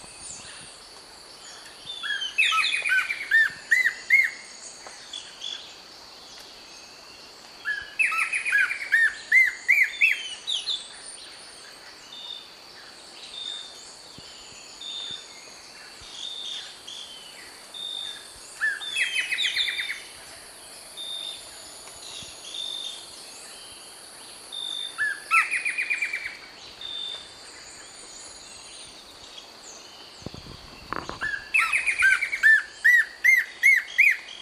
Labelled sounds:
Blackish Antbird (Cercomacroides nigrescens)
- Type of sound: song